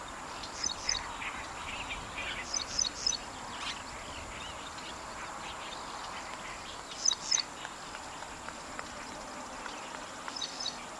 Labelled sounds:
Delicate Prinia (Prinia lepida)
- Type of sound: subsong
- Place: Sur, Ash Sharqiyah South Governorate, Oman
- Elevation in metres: 10
- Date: 2019-12-07 07:30